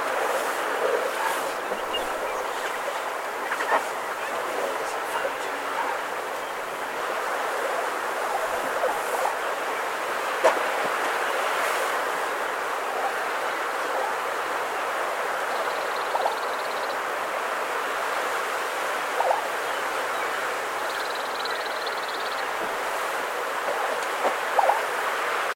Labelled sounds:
Lesser Prairie Chicken (Tympanuchus pallidicinctus)
- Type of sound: display - but much wind noise etc